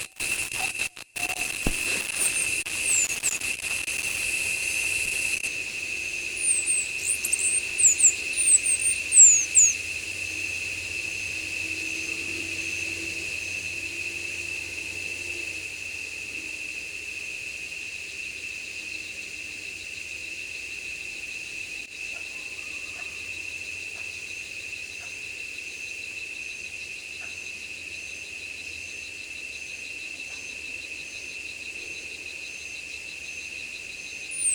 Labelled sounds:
Band-tailed Barbthroat (Threnetes ruckeri)
- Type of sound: song